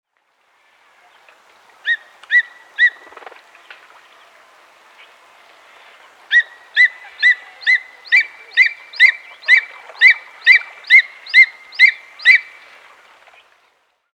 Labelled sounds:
Greater Spotted Eagle (Clanga clanga)
- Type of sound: call
- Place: Keoladeo National Park, Rajasthan, India
- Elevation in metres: 180
- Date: 2001-12-24